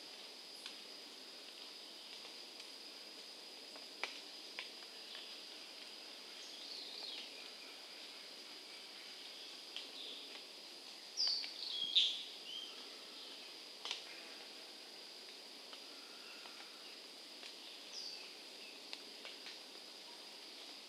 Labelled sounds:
Red-headed Manakin (Ceratopipra rubrocapilla)
- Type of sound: call